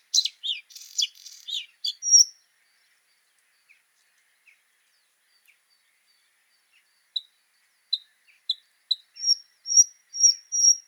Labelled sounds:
Bluethroat (Luscinia svecica)
- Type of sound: song